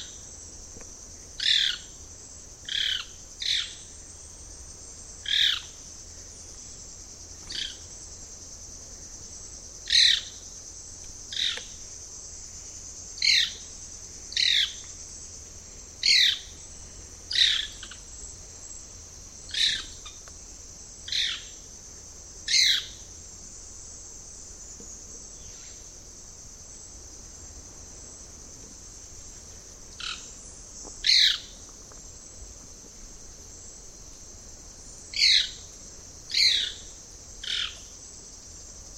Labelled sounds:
Golden-collared Manakin (Manacus vitellinus)
- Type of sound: song, song (trio)
- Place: Isla Escudo de Veraguas, Panama
- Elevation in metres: 2
- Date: 2011-10-05 07:47